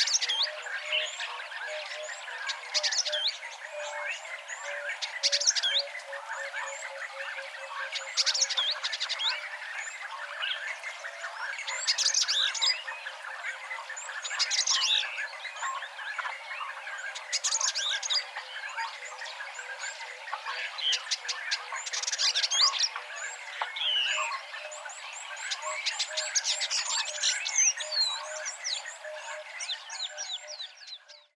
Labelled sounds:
Village Indigobird (Vidua chalybeata)
- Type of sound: song